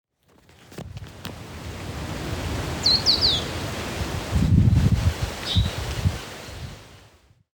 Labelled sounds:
Verdin (Auriparus flaviceps)
- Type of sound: call, song
- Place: Todos Santos, La Paz, Baja California Sur, Mexico
- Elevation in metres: 10
- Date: 2023-02-19 13:24